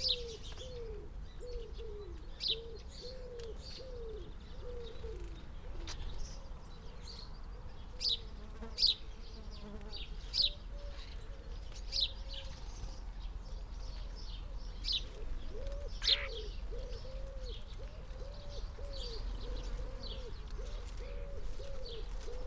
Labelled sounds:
Common Starling (Sturnus vulgaris)